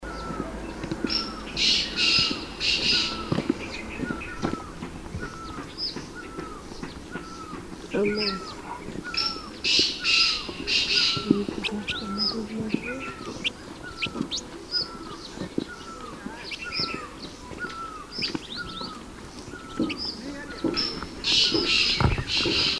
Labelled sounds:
Black Francolin (Francolinus francolinus)
- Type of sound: call
- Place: jim corbett national park, India
- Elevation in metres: 2000
- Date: 2012-05-15